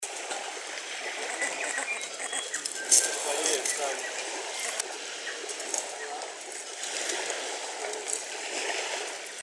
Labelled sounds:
Weka (Gallirallus australis)
- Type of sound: call
- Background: Tui (Prosthemadera novaeseelandiae)
- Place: Port Underwood, Marlborough District, Marlborough, New Zealand
- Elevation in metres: 180
- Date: 2014-11-16 12:00
- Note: Vocalizations given by two Wekas that were engaged in aggressive posturing and chasing through understory vegetation at beach edge. Lifted from video